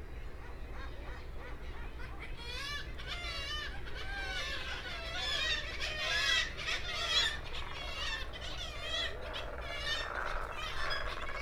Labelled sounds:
Razorbill (Alca torda)